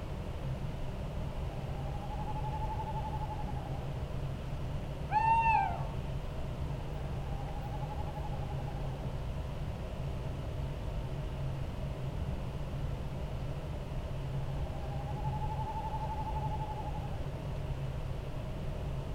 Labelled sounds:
Tawny Owl (Strix aluco)
- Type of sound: call